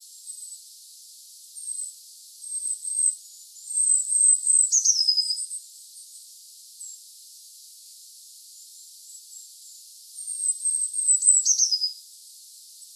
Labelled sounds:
Eurasian Blue Tit (Cyanistes caeruleus)
- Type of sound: song
- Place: Siebentischwald, Augsburg, Bavarian Swabia, Bavaria, Germany
- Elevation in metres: 500
- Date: 2015-02-17 12:00